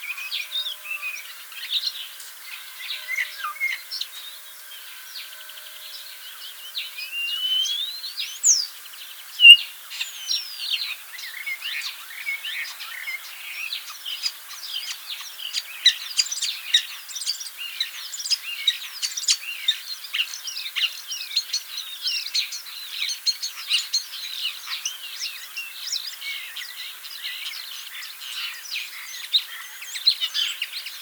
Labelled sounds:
Common Starling (Sturnus vulgaris)